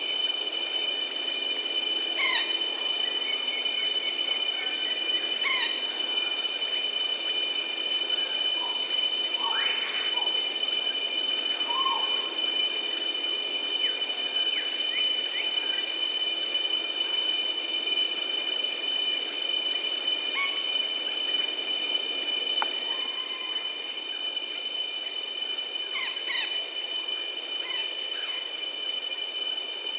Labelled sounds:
Long-tailed Parakeet (Psittacula longicauda)
- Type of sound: call, flight call
- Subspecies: longicauda
- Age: adult, juvenile
- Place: Jelutong Tower, Central Catchment Nature Reserve, Singapore
- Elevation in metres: 30
- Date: 2023-05-30 09:30